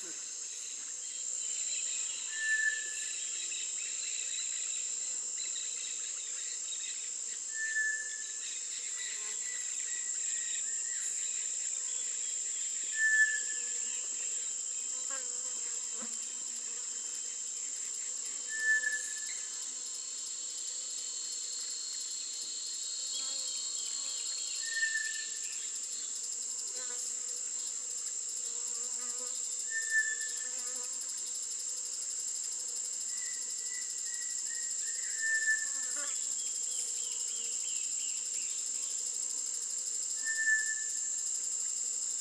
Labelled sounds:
Bartlett's Tinamou (Crypturellus bartletti)
- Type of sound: song